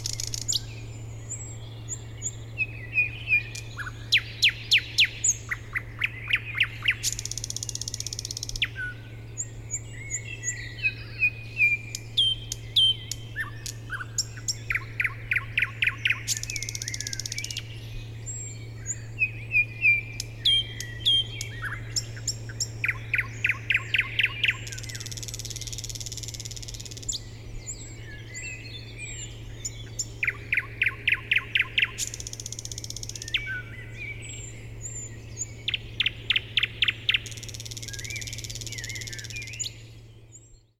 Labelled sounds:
Thrush Nightingale (Luscinia luscinia)
- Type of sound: song